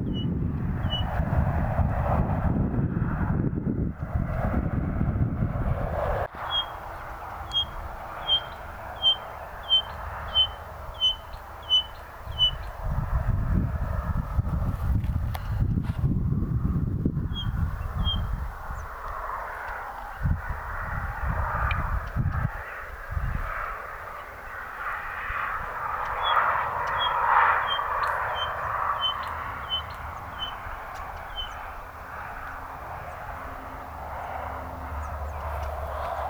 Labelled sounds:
Pririt Batis (Batis pririt)
- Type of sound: call